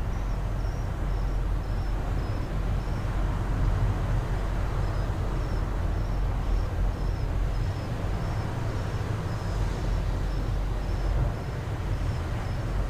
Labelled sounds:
White-rumped Swift (Apus caffer)
- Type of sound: begging call